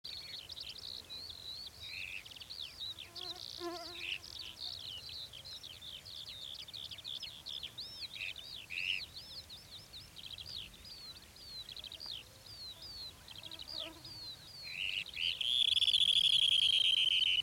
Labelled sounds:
Dunlin (Calidris alpina)
- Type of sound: call, song
- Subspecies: schinzii
- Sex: male
- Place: Halinga Parish, Pärnu County, Estonia
- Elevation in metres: 20
- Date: 2014-05-21 07:00
- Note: First some alrm calls then song. Breeding habitat in large bog